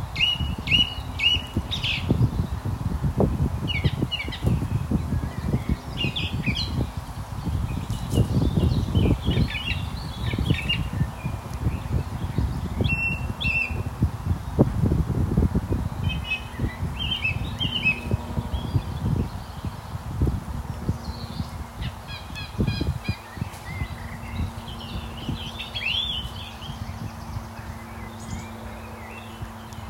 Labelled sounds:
Song Thrush (Turdus philomelos)
- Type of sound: song